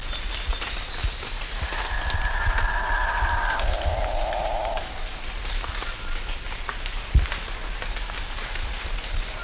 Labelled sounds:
Capuchinbird (Perissocephalus tricolor)
- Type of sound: song
- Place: km 88 area, Bolivar 100 -, Venezuela
- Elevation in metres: 200
- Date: 1994-10-22 07:00